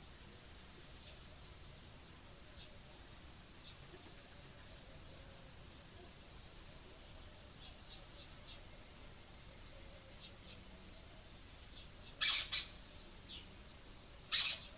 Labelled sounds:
Lesser Kestrel (Falco naumanni)